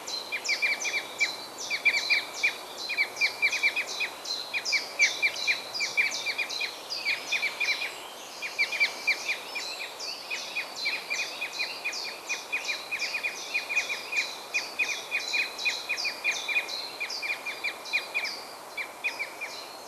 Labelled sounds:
Red Crossbill (Loxia curvirostra)
- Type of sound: call